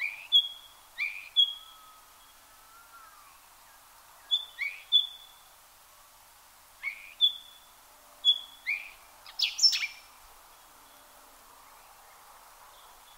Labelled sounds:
Blyth's Reed Warbler (Acrocephalus dumetorum)